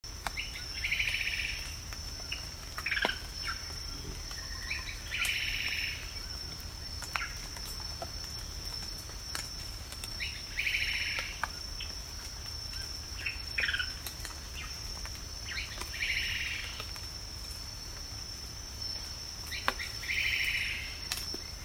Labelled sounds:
Brown-rumped Foliage-gleaner (Automolus melanopezus)
- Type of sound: song
- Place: Centro de Investigación y Conservación de Río Los Amigos (CICRA), Peru
- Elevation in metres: 260
- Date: 2018-06-23 08:00